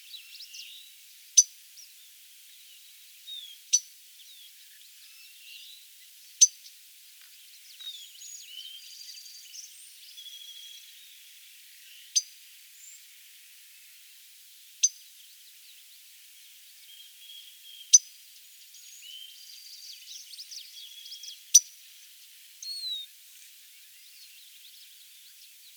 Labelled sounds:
Blue Grosbeak (Passerina caerulea)
- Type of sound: call
- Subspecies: eurhyncha
- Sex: male
- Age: adult
- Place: Tláhuac (near Ciudad de México), Ciudad de México, Mexico
- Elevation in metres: 2200
- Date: 2020-07-13 07:30